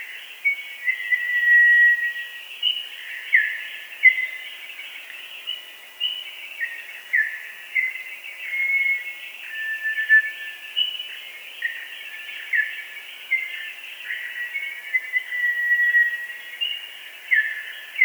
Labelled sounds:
Brown Illadopsis (Illadopsis fulvescens)
- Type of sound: song